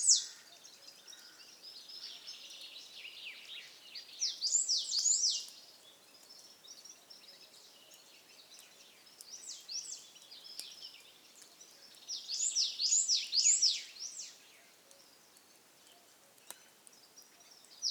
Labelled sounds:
Coal Tit (Periparus ater)
- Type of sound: song